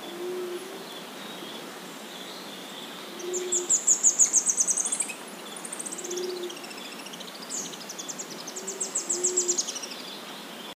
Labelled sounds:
Red-faced Spinetail (Cranioleuca erythrops)
- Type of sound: song